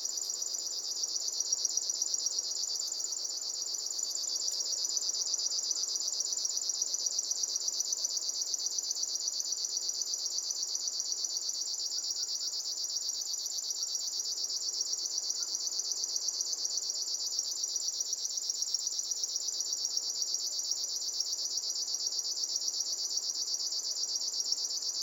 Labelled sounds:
River Warbler (Locustella fluviatilis)
- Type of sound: song